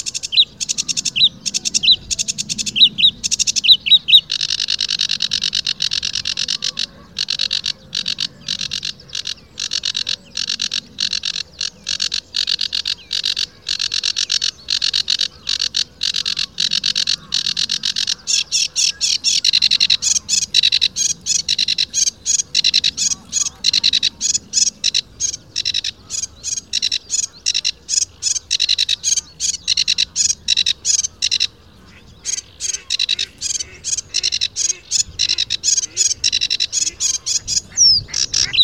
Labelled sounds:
Sedge Warbler (Acrocephalus schoenobaenus)
- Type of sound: song